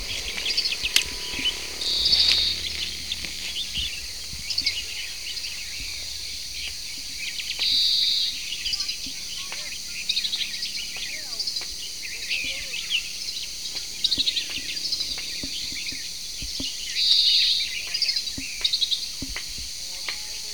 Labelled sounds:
Black-headed Greenfinch (Chloris ambigua)
- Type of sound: call, song
- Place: near Kalau (FL), Myanmar
- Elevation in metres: 1400
- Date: 2019-02-20 16:37